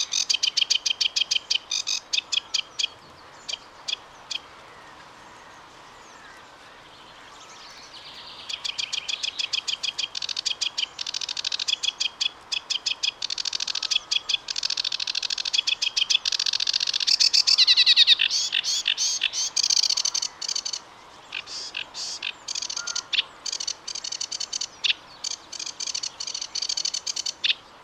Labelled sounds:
Sedge Warbler (Acrocephalus schoenobaenus)